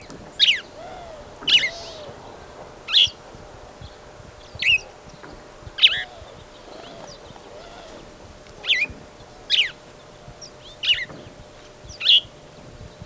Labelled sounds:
Grey Vireo (Vireo vicinior)
- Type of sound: song
- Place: Bahía de Kino, Sonora, Mexico
- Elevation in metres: 0
- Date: 2015-01-08 07:30
- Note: Calling from stand of Bursera microphylla